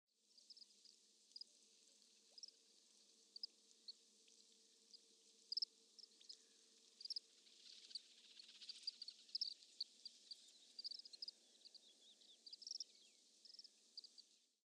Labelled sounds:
Temminck's Stint (Calidris temminckii)
- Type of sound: flight call
- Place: Camí del Serrallo, Delta de l'Ebre, Spain
- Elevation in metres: 0
- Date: 2023-02-20 13:30